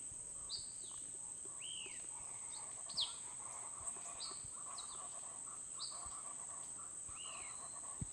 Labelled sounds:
Thick-billed Euphonia (Euphonia laniirostris)
- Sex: male
- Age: adult
- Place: Puerto Boyacá, Boyacá, Colombia
- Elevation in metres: 140
- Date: 2020-07-23 08:30